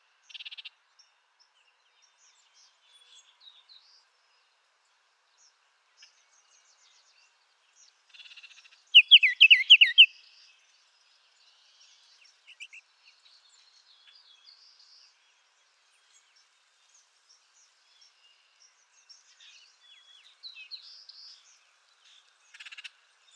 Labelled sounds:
Baltimore Oriole (Icterus galbula)
- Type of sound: call, song
- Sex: female
- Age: adult
- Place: Tawas Point State Park (near East Tawas), Iosco County, Michigan, United States
- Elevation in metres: 180
- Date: 2023-05-18 06:02
- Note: rattle by a male and a 'song' or rapid phrase series of loud cherts by a female after 0:08; I unchecked "male" above because if someone is searching for female song